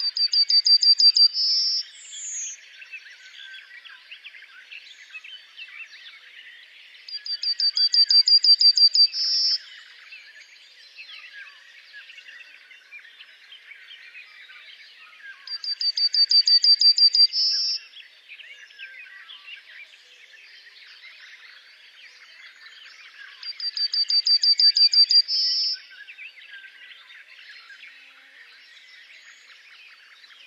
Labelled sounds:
Yellowhammer (Emberiza citrinella)
- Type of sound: song